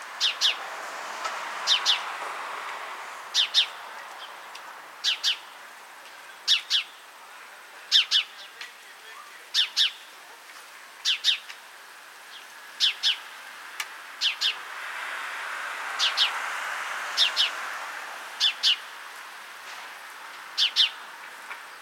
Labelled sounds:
House Sparrow (Passer domesticus)
- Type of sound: song